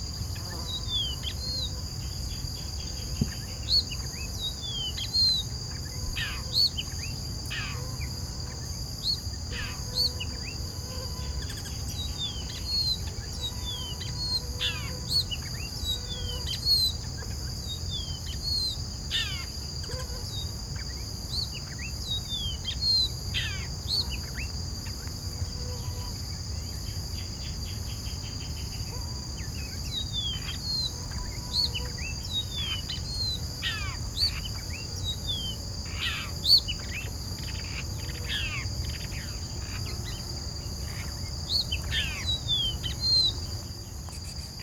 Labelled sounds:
Variable Oriole (Icterus pyrrhopterus)
- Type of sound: song